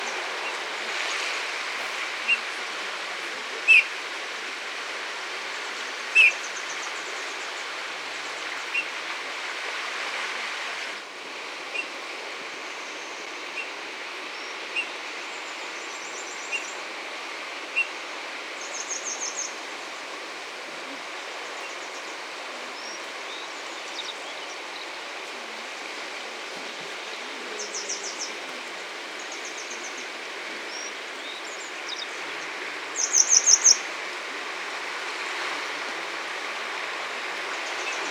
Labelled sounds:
Eurasian Bullfinch (Pyrrhula pyrrhula)
- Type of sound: call
- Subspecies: cineracea
- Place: Slyudyansky District, Irkutskaya oblast, Russian Federation
- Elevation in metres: 500
- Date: 2019-06-26 05:00